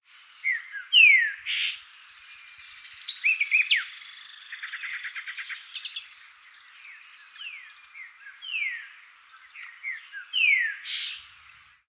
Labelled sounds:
Streaked Saltator (Saltator striatipectus)
- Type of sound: song
- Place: Bosque Pomac, Lambayeque, Peru
- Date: 2007-12-24 09:45
- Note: ID certainty 100%. (Archiv. tape 521 side A track 14 seq. A)